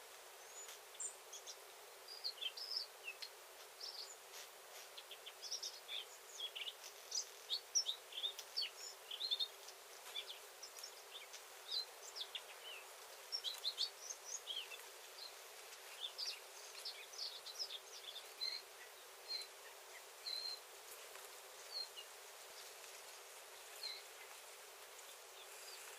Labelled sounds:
Bluethroat (Luscinia svecica)
- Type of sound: subsong